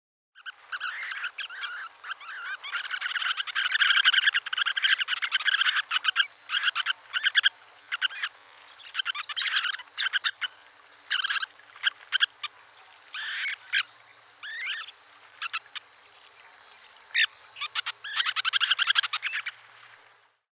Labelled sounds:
Semipalmated Sandpiper (Calidris pusilla)
- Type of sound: call
- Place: Biolab Road, Canaveral National Seashore, Brevard County, Florida, United States
- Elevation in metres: 0
- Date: 2013-08-17 11:09
- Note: most vocalizations are a fight between two individuals among a flock on shore